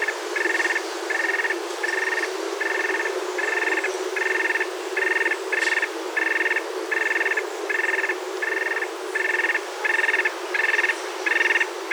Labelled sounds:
Tatama Tapaculo (Scytalopus alvarezlopezi)
- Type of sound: song